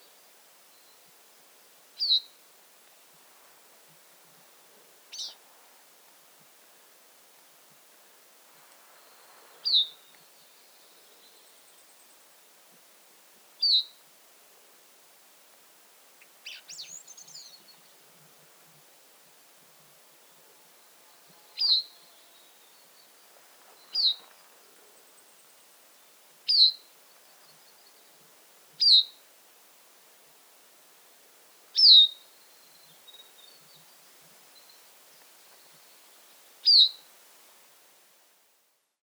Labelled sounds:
Bicknell's Thrush (Catharus bicknelli)
- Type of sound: call